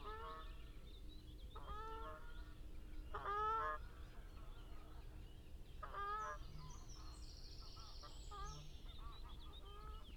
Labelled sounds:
Canada Goose (Branta canadensis)